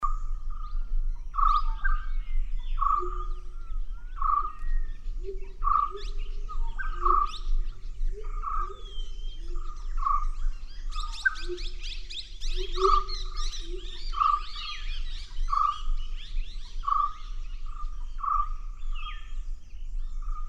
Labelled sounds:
White-cheeked Barbet (Psilopogon viridis)
- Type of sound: song
- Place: Molem National Park, Goa, India
- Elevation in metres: 100
- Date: 2015-03-07 08:30